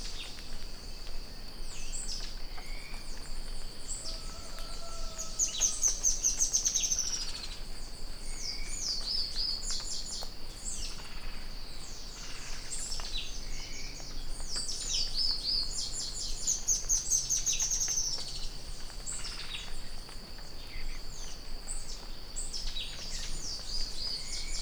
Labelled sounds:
Red-faced Spinetail (Cranioleuca erythrops)
- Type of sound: song